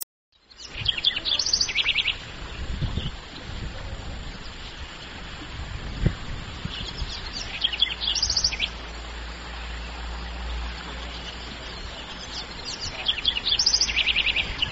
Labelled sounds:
House Wren (Troglodytes aedon)
- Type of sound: song
- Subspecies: albicans
- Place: Nieuw Nickerie, Suriname
- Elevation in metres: 5
- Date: 2006-03-01 07:00